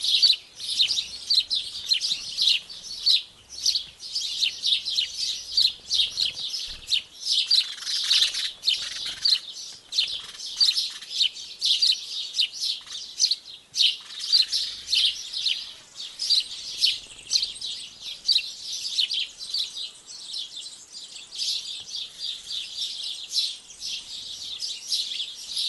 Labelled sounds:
House Sparrow (Passer domesticus)